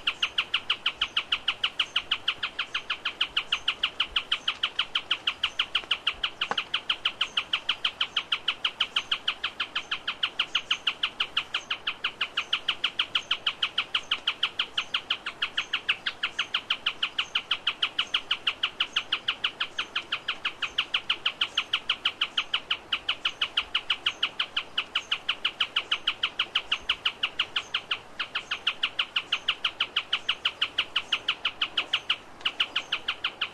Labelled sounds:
White-crowned Tapaculo (Scytalopus atratus)
- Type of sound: song